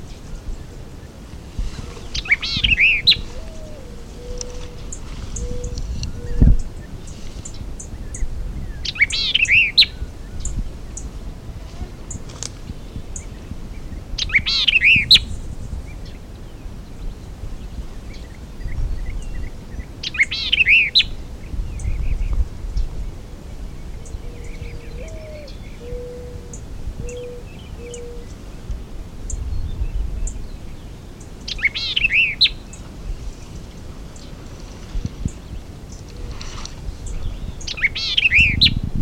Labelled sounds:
White-eyed Vireo (Vireo griseus)
- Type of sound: song